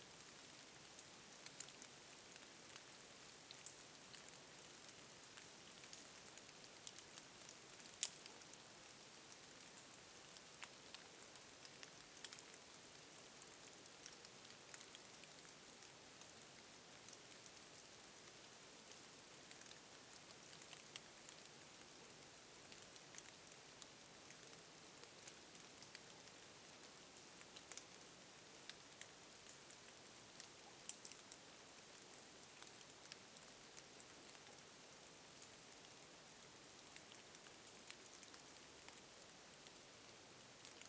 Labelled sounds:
Tawny Owl (Strix aluco)
- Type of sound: call